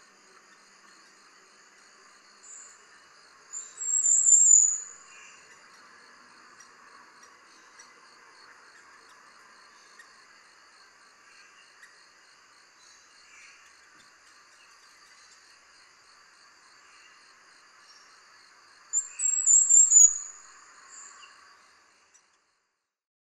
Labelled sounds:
Yellow-breasted Warbler (Phylloscopus montis)